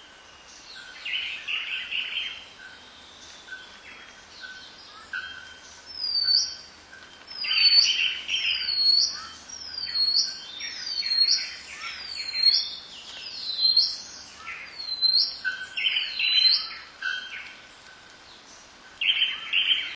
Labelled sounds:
Brazilian Laniisoma (Laniisoma elegans)
- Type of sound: song